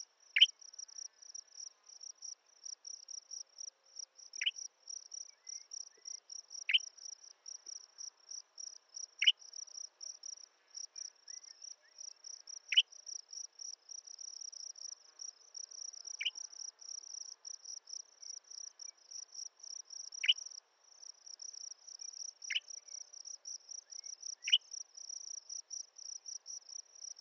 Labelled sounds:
Western Meadowlark (Sturnella neglecta)
- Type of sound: call